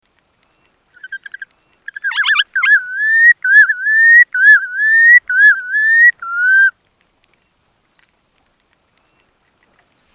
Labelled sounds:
Red Knot (Calidris canutus)
- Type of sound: song
- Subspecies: roselaari
- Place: Barrel Hill, Teller Highway, Nome Census Area, Alaska, United States
- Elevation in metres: 360
- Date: 2013-05-25 17:00
- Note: song from a bird on the ground in response to playback. The bird gave the whistled portions of the song while perched, and the chattering portions in short flight low over the ground. Habitat was a barren gravel covered hill surrounded by dry tundra